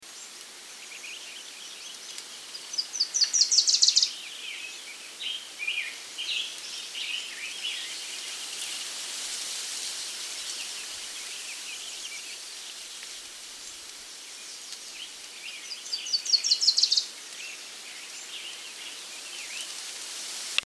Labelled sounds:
Wilson's Warbler (Cardellina pusilla)
- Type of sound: song
- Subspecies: chryseola
- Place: Andrew Molera Park (near Big Sur), Monterey County, California, United States
- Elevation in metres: 30
- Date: 2015-05-18 06:13